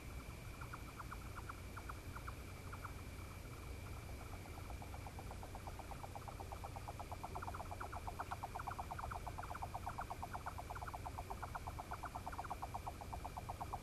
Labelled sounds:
Red-necked Nightjar (Caprimulgus ruficollis)